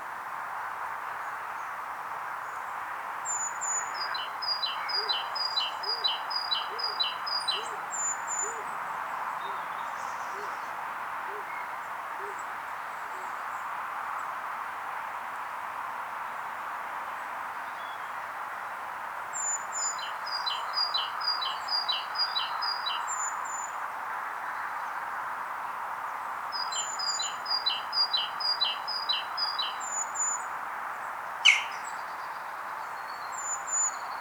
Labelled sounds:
Stock Dove (Columba oenas)
- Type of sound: song